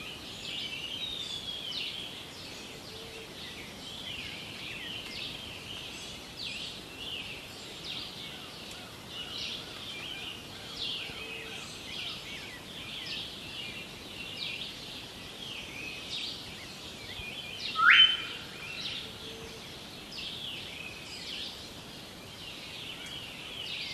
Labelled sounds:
Pale-browed Tinamou (Crypturellus transfasciatus)
- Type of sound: song